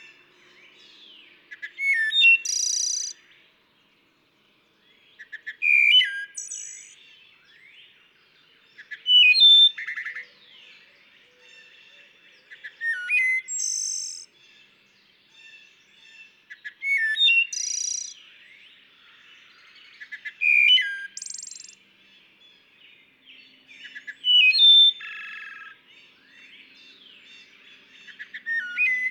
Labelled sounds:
Wood Thrush (Hylocichla mustelina)
- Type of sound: dawn song